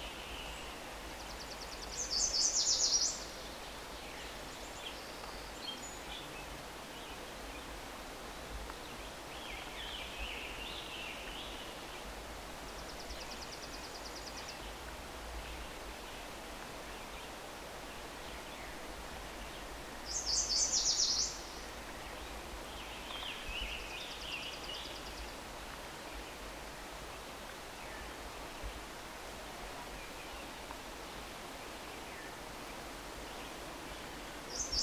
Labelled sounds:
American Yellow Warbler (Setophaga aestiva)
- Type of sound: song